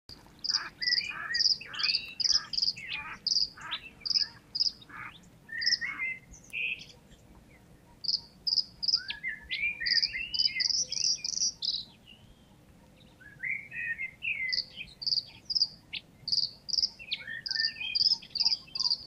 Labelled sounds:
Bluethroat (Luscinia svecica)
- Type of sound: song
- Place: Oder-Spree (near Storkow (Mark)), Brandenburg, Germany
- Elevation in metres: 30
- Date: 2018-04-06 05:45